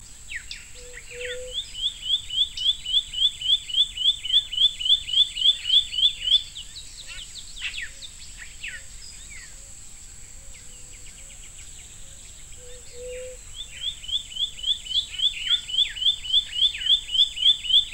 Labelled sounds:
Scrub Greenlet (Hylophilus flavipes)
- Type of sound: song
- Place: Boca de Macareo, Delta Amac, Venezuela
- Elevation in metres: 20
- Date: 2003-08-04 07:30
- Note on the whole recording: ID certainty 100%. (Archiv. tape 175 side B track 35 seq. A)